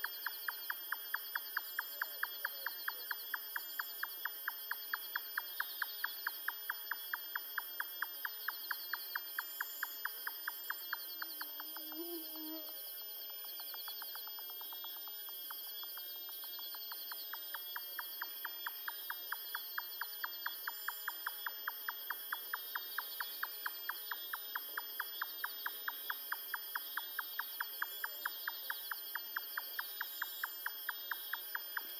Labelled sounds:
Swamp Nightjar (Caprimulgus natalensis)
- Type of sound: song